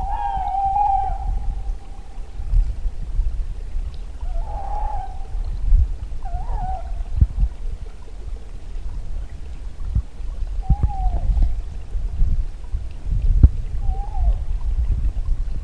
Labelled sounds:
Tawny Owl (Strix aluco)